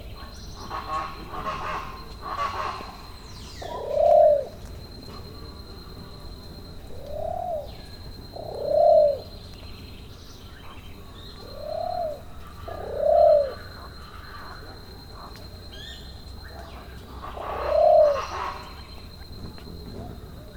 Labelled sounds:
Plumbeous Pigeon (Patagioenas plumbea)
- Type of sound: song
- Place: Coroico, La Paz, BO, Bolivia
- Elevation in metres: 1800
- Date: 2005-11-23 08:05
- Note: Habitat: Garden. Weather: ?. Perch height: 10m. Distance to observer: 15m. Id-ed by: Voice+Sight. Sex of main vocalizer: ?. Number vocalizing: 1